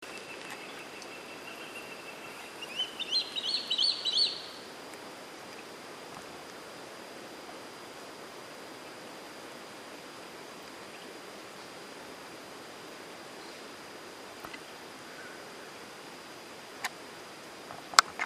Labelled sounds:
Swallow-tailed Kite (Elanoides forficatus)
- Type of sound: flight call
- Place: Palma Sola, Santa Catarina, Brazil
- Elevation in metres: 850
- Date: 2013-09-11 15:30